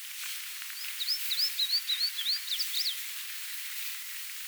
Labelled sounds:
Cinnamon-rumped Seedeater (Sporophila torqueola)
- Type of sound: song
- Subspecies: atriceps
- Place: Topolobampo, Ahome, Sinaloa, Mexico
- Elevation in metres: 0
- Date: 2019-09-03 07:00